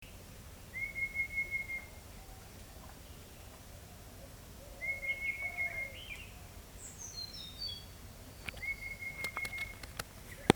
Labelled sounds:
Rufous-fronted Babbler (Cyanoderma rufifrons)
- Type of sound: call
- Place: Bazarghat F.V., Karimganj, Assam, India
- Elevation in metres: 50
- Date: 2014-12-14 08:30
- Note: Heard in undergrowth along forested track